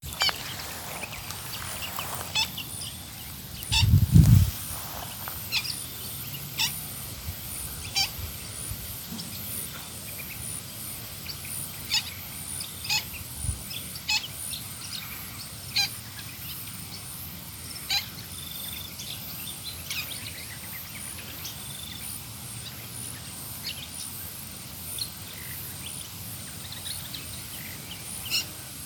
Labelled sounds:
White-browed Crake (Poliolimnas cinereus)
- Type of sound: alarm call
- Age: adult
- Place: Muirhead, City of Darwin, Northern Territory, Australia
- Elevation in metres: 20
- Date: 2021-12-14 17:22
- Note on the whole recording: alarm or warning call given from grass cover; squeaky version